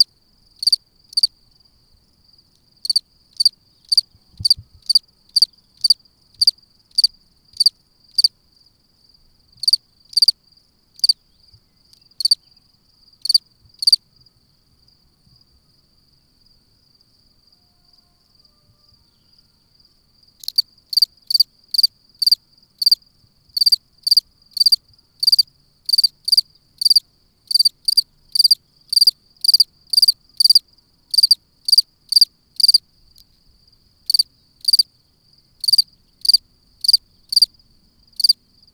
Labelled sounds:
Field Cricket (Gryllus campestris)